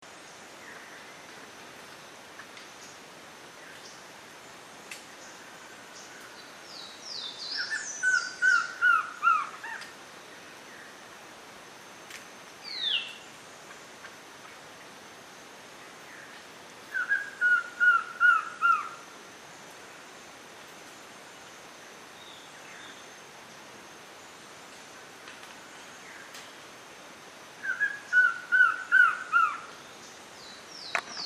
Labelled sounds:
Collared Trogon (Trogon collaris)
- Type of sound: song
- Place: Porto Estrela, Mato Grosso, Brazil
- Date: 2017-03-05 05:00